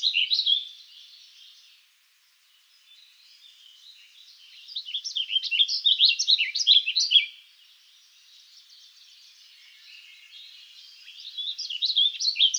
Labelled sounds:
Warbling Vireo (Vireo gilvus)
- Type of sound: song